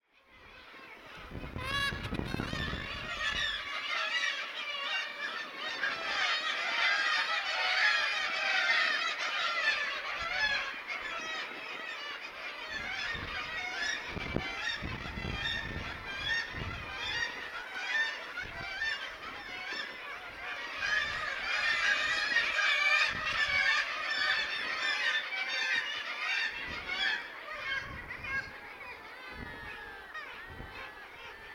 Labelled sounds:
Black-legged Kittiwake (Rissa tridactyla)
- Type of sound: call, flight call
- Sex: female, male
- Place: Arnarstapi, Snæfellsbær, Iceland
- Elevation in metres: 20
- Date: 2023-07-22 14:30
- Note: cris en colonie, en vol et sur les nids